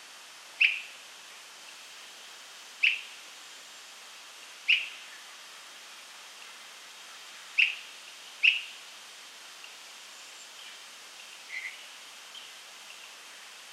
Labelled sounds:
Grey-capped Cicadabird (Edolisoma remotum)